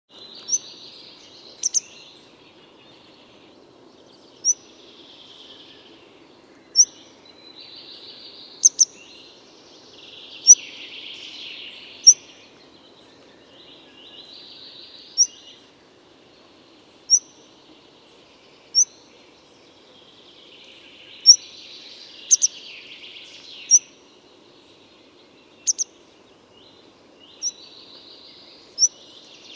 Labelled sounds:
Grey Wagtail (Motacilla cinerea)
- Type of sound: call
- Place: Västra Tunhem, Trollhättan Västergötland, Sweden
- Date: 2012-06-08 05:22